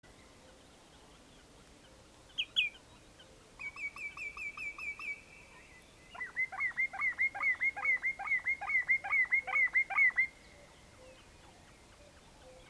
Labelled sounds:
Common Greenshank (Tringa nebularia)
- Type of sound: song
- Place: Petropavlovo, Kilemarskiy Rayon, Respublika Mariy El, Russian Federation
- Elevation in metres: 80
- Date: 2019-05-04 04:30